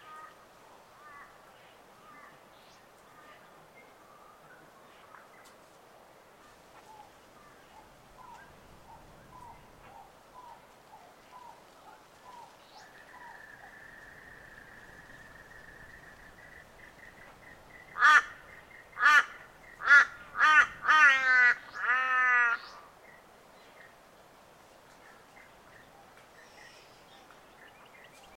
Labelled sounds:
Torresian Crow (Corvus orru)
- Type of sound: call